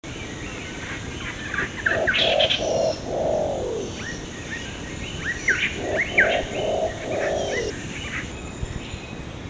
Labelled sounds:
Green Imperial Pigeon (Ducula aenea)
- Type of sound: song
- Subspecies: palawanensis
- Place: Palawan; St. Paul's Park, Philippines
- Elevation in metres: 80
- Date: 1985-04-03 08:30
- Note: Two birds in forest canopy, high above the beach